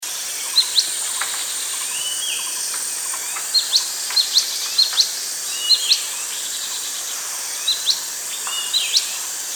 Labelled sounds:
Violet Cuckoo (Chrysococcyx xanthorhynchus)
- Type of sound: song
- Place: Cát Tiên National Park, Vietnam
- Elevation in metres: 130
- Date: 2018-03-23 14:45